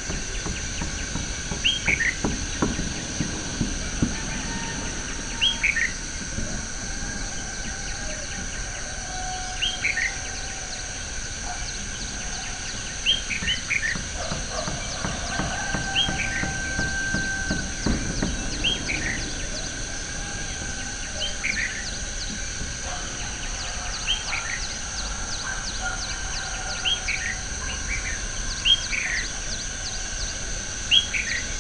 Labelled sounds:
Red-whiskered Bulbul (Pycnonotus jocosus)
- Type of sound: call